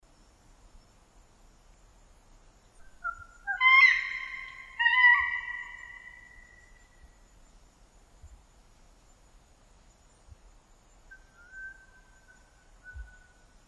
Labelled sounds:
Forsten's Megapode (Megapodius forsteni)
- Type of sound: Song
- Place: Bara Village, Buru, Moluccas, Indonesia
- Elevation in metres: 5
- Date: 2009-11-02 04:01
- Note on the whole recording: aka Forsten's Scrubfowl